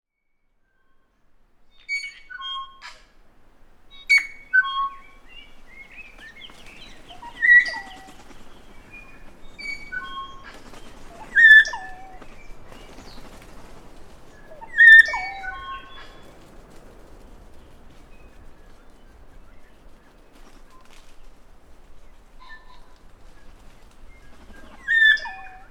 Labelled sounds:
New Zealand Kaka (Nestor meridionalis)
- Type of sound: call
- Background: Tui (Prosthemadera novaeseelandiae)
- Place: Ecology Trail, Tāwharanui Sanctuary, Auckland, New Zealand
- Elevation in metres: 60
- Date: 2023-12-06 11:00
- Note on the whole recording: NZ Kaka and the Tawharanui Regional Park call variation of a tui. The 'hee-haw' call is the kaka and the tui is loud chiming call